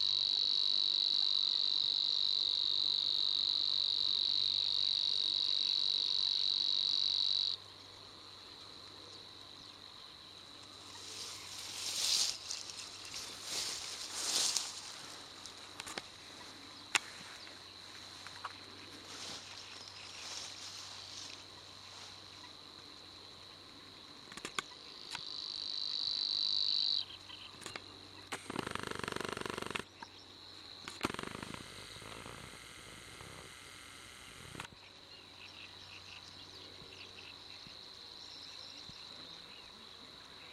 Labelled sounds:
Savi's Warbler (Locustella luscinioides)
- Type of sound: song